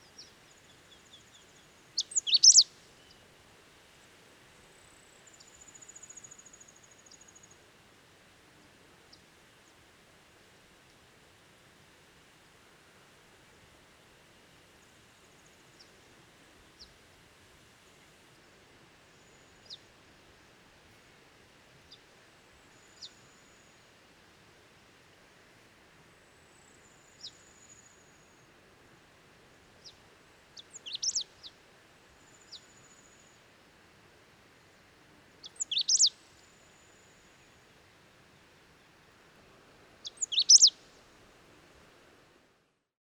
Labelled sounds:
Tytler's Leaf Warbler (Phylloscopus tytleri)
- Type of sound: song